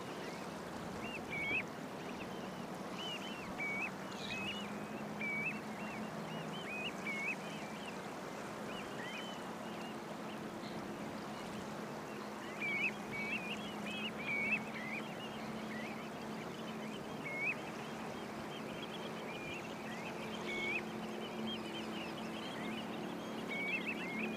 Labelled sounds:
Common Ringed Plover (Charadrius hiaticula)